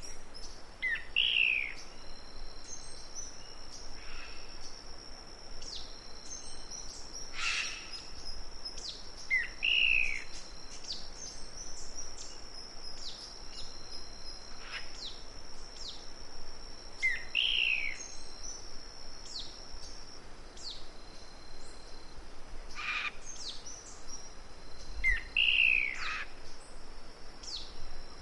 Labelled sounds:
Riparian Antbird (Cercomacroides fuscicauda)
- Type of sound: song